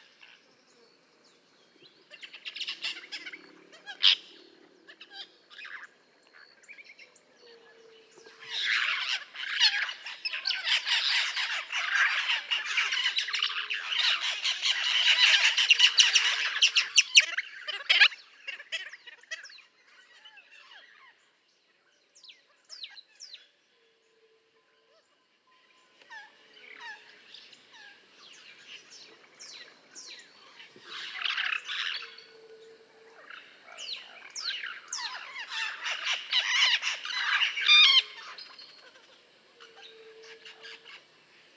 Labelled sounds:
White-fronted Amazon (Amazona albifrons)
- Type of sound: call